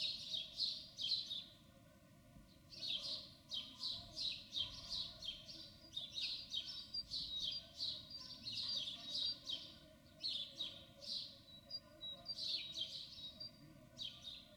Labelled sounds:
House Sparrow (Passer domesticus)